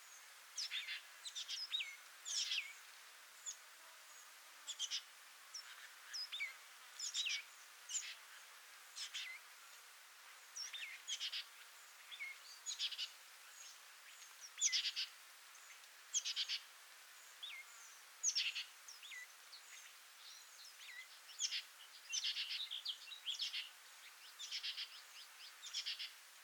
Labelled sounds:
Oak Titmouse (Baeolophus inornatus)
- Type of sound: call